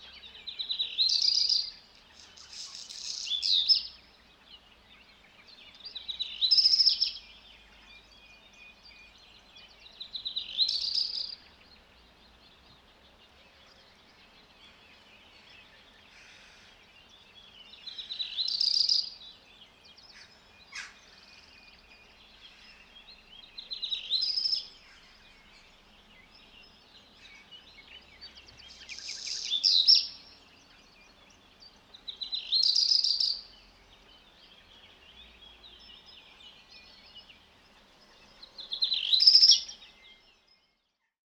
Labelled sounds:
Black Redstart (Phoenicurus ochruros)
- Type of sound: song